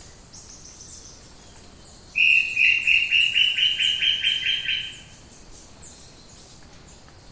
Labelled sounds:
Brown Tinamou (Crypturellus obsoletus)
- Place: Ubatuba, São Paulo, Brazil
- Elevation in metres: 30
- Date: 2015-06-22 07:55
- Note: No modification. Call from the rainforest, the bird was not seen